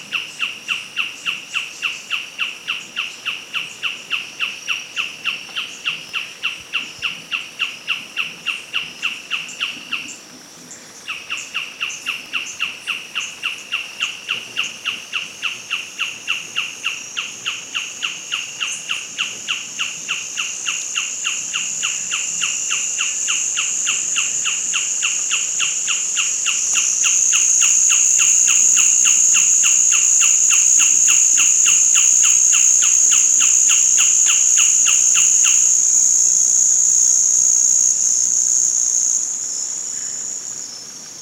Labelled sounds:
White-crowned Tapaculo (Scytalopus atratus)
- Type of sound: song